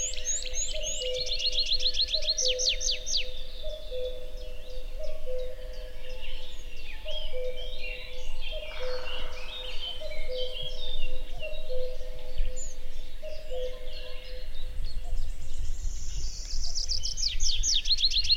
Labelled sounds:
Tree Pipit (Anthus trivialis)
- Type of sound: song